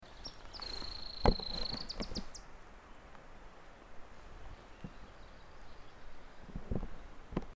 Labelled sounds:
Buff-winged Cinclodes (Cinclodes fuscus)
- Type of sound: alarm call
- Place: Valle Challhuaco, Bariloche (PN Nahuel Huapi), Río Negro, Argentina
- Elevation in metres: 1500
- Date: 2012-11-10 00:00
- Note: López-Lanús (2019) Lenga Cinclodes. BLL359/25 (A)